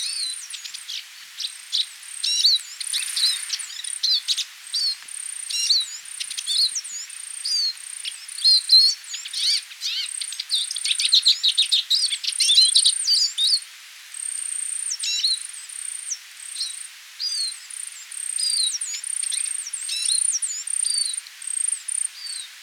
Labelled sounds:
Eurasian Siskin (Spinus spinus)
- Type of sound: song